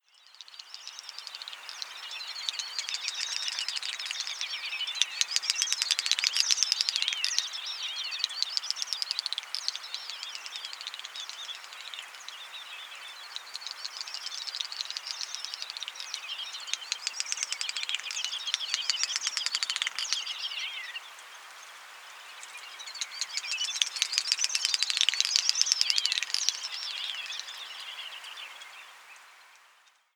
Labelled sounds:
Great Snipe (Gallinago media)
- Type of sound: song
- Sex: male
- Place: Levanger, Nord-Trøndelag, Norway
- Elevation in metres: 550
- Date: 2012-06-06 23:30